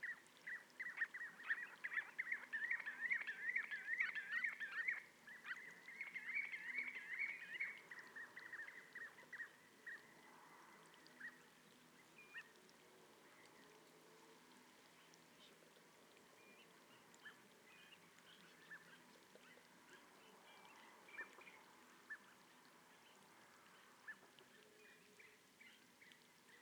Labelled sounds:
Common Ringed Plover (Charadrius hiaticula)